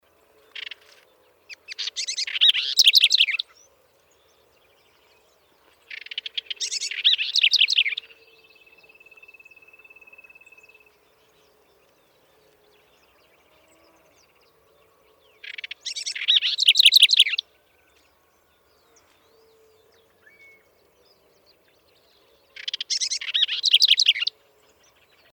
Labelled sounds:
House Wren (Troglodytes aedon)
- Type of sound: call, song
- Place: Barra do Quaraí, Brazil
- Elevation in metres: 70
- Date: 2004-08-26 08:13